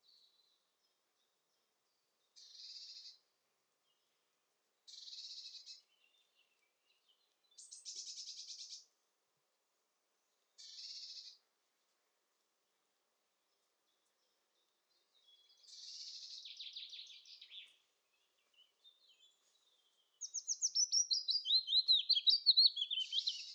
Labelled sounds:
Willow Warbler (Phylloscopus trochilus)
- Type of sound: song